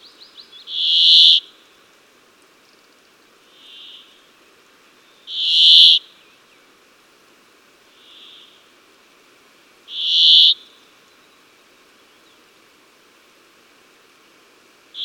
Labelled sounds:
Brambling (Fringilla montifringilla)
- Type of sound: song